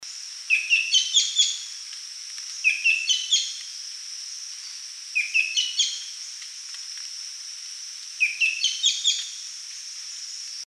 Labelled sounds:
Winchell's Kingfisher (Todiramphus winchelli)
- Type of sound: song
- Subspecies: nigrorum
- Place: Trail to plateau, Samar National Park HQ, Eastern Visayas, Philippines
- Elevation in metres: 260
- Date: 2020-02-23 11:18